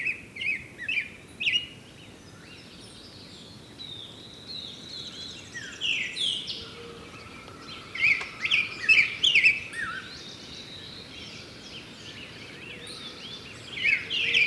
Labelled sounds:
Golden Grosbeak (Pheucticus chrysogaster)
- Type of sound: song
- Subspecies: chrysogaster
- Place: Loja: Tambo Negro 10 km E Macará, Ecuador
- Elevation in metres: 650
- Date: 1991-02-05